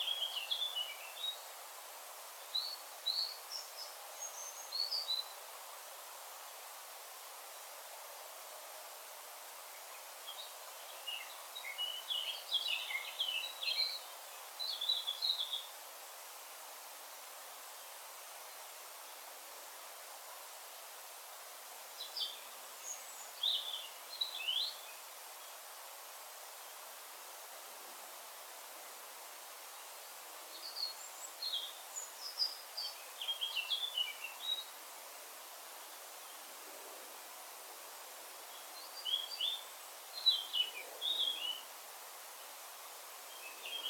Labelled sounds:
European Robin (Erithacus rubecula)
- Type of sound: song